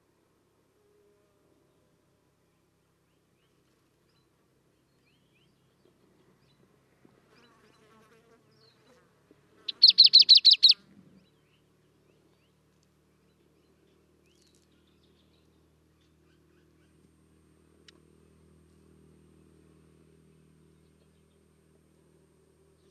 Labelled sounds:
Sulphur-bellied Warbler (Phylloscopus griseolus)
- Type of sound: song